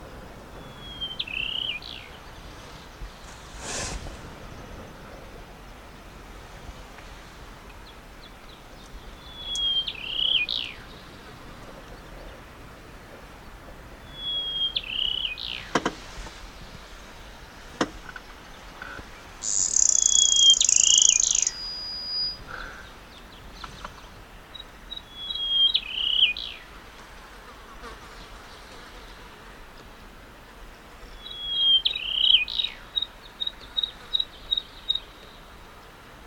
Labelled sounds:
African Rock Pipit (Anthus crenatus)
- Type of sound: song
- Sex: male
- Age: adult
- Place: Middelfontein, Reddersburg, Free State, South Africa
- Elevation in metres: 1500
- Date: 2021-12-30 10:30